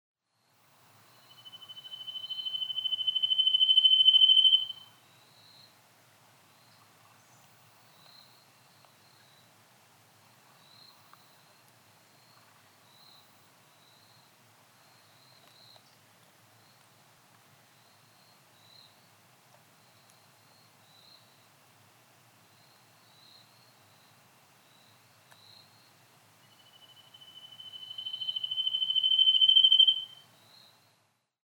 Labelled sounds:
Trilling Cisticola (Cisticola woosnami)
- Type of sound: song
- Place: Mutinondo Wilderness, Zambia
- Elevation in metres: 1100
- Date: 2009-03-22